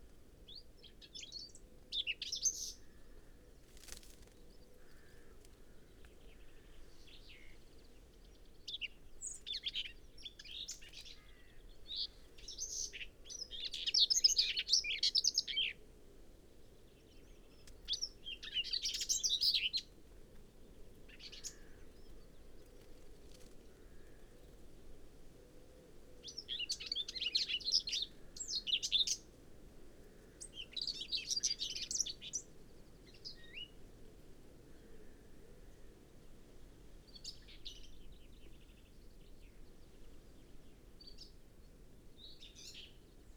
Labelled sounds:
Common Whitethroat (Curruca communis)
- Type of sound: song